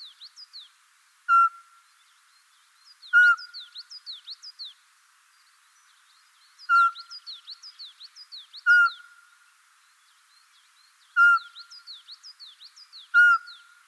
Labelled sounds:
Eurasian Pygmy Owl (Glaucidium passerinum)
- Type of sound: song